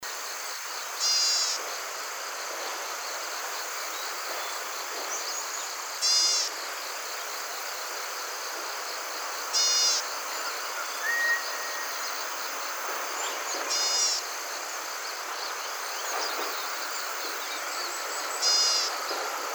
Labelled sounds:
Golden-headed Cisticola (Cisticola exilis)
- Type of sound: call
- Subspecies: rusticus
- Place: Sulawesi; Sedoa Valley, Indonesia
- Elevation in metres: 1200
- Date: 2014-10-03 08:59